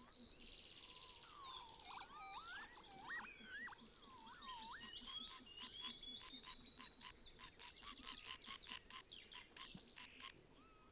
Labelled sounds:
Northern Lapwing (Vanellus vanellus)
- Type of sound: song